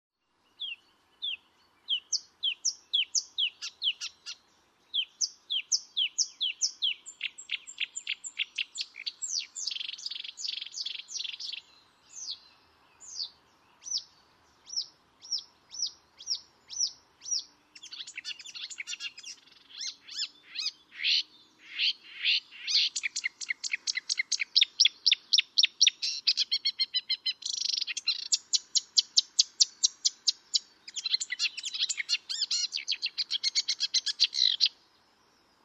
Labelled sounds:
Marsh Warbler (Acrocephalus palustris)
- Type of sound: song
- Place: Moerbeke, Oost-Vlaanderen, Belgium
- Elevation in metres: 10
- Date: 2021-06-09 07:30